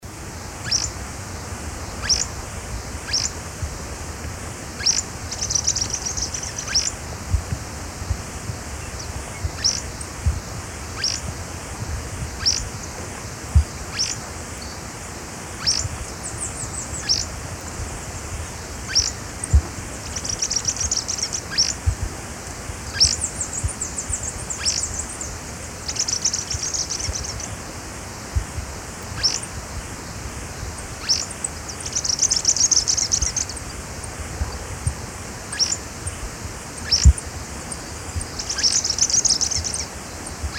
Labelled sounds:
Tufted Tit-Tyrant (Anairetes parulus)
- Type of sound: dawn song
- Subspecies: aequatorialis
- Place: Cochabamba: between Cerro Pucar Pata and Cerro Khora Pampa, Ayopaya range, Bolivia
- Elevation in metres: 3350
- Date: 1997-10-21 06:18
- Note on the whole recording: Ref.: CLXVIB 343-361